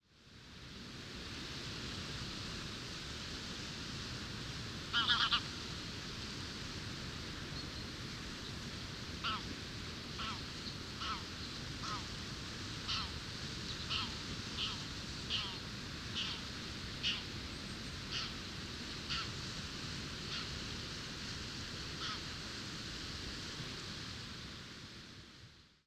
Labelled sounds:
Greylag Goose (Anser anser)
- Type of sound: call, flight call
- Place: Robertsfors Ö, Robertsfors Municipality, Västerbottens län, Sweden
- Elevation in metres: 0
- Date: 2022-09-28 06:30